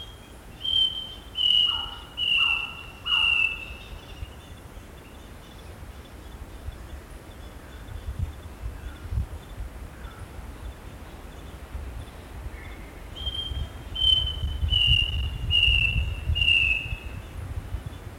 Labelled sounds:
Brush Cuckoo (Cacomantis variolosus)
- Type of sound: song